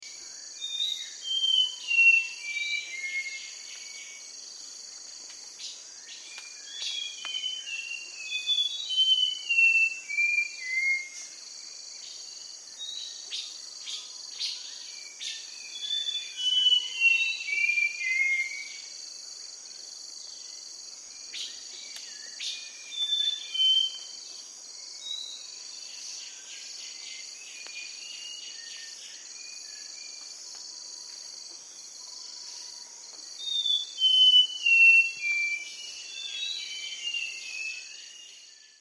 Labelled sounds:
Moustached Babbler (Malacopteron magnirostre)
- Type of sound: Song
- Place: Sungai Relau, Pahang, Malaysia
- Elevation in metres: 166
- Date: 2010-08-31 10:40